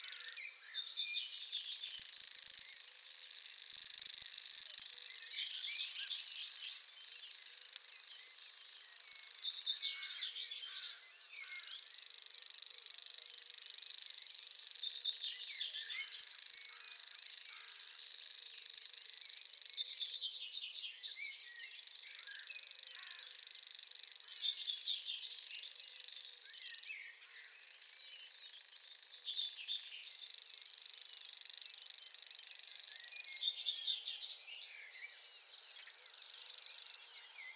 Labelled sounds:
Common Grasshopper Warbler (Locustella naevia)